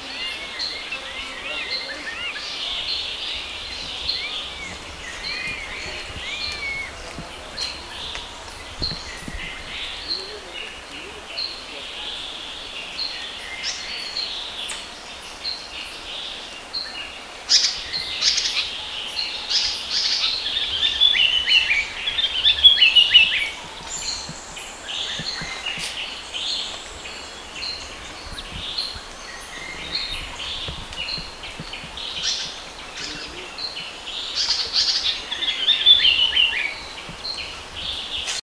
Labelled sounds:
Malagasy Paradise Flycatcher (Terpsiphone mutata)
- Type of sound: song